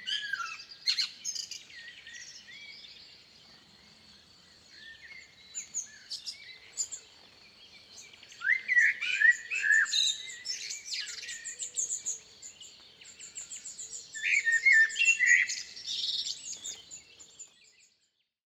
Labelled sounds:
Common Blackbird (Turdus merula)
- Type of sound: song